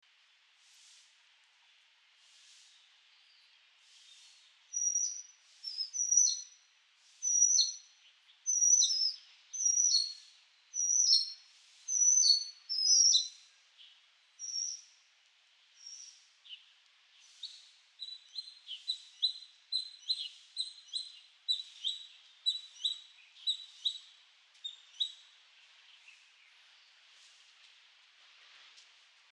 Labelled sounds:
Crested Goshawk (Accipiter trivirgatus)
- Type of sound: begging call, call
- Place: Minhang Sports Park, Shanghai, China
- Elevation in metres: 10
- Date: 2021-06-13 05:26